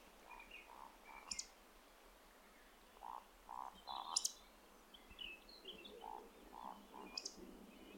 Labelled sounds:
Eurasian Woodcock (Scolopax rusticola)
- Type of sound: song
- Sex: male
- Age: adult
- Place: Arrondissement de Saint-Girons (near Arrien-en-Bethmale), Ariège, Occitanie, France
- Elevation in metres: 1000
- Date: 2021-03-22 19:30
- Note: Recorded with a Sennheiser ME66 connected to a ZOOM H4n